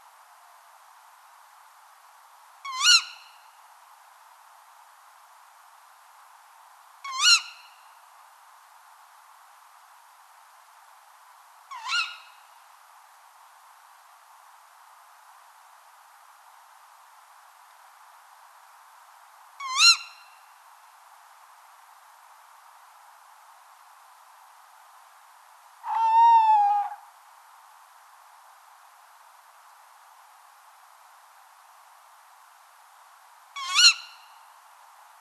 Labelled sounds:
Tawny Owl (Strix aluco)
- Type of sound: call